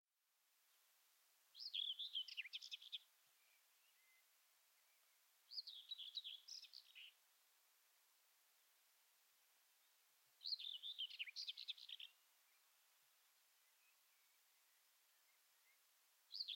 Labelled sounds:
Common Whitethroat (Curruca communis)
- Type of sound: song
- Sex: male
- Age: adult
- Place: Santa Marta da Montanha, Vila Pouca de Aguiar, Vila Real, Portugal
- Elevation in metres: 950
- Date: 2021-04-26 15:00